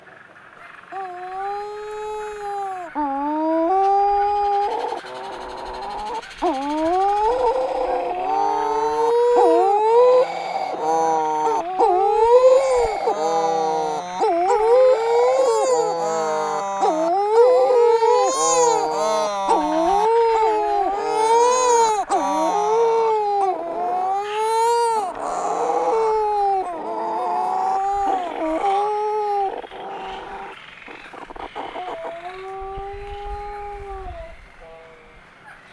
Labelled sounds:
Wedge-tailed Shearwater (Ardenna pacifica)
- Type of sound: begging call, song
- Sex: female, male
- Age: adult
- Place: Lady Eliott Island Airstrip (near Bogie), Gladstone Regional, Queensland, Australia
- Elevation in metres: 0
- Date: 2019-11-25 22:30
- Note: birds in a burrow under the cabin